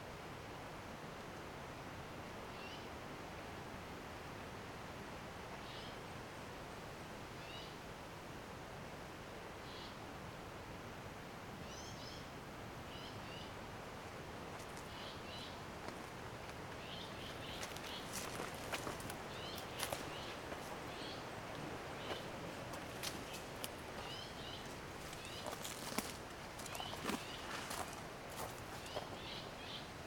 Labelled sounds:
Vanikoro White-eye (Zosterops gibbsi)
- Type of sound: call
- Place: Oeili, Vanikoro, Santa Cruz Islands, Temotu Province, Solomon Islands
- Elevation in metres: 30
- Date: 2015-10-30 13:30